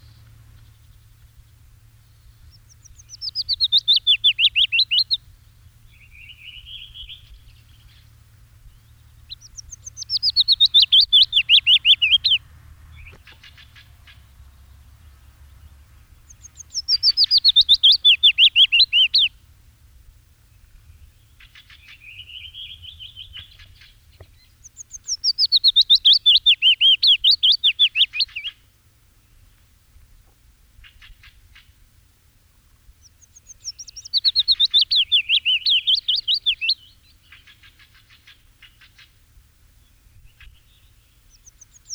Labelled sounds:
Willow Warbler (Phylloscopus trochilus)
- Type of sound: song